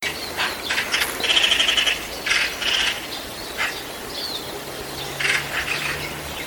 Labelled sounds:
Eurasian Magpie (Pica pica)
- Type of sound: call
- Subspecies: pica
- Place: Kuligow, Mazowieckie region, Poland
- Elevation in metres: 60
- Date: 2011-03-12
- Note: calls of a single bird